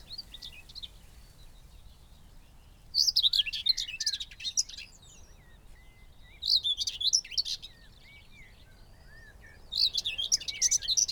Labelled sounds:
Common Whitethroat (Curruca communis)
- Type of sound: song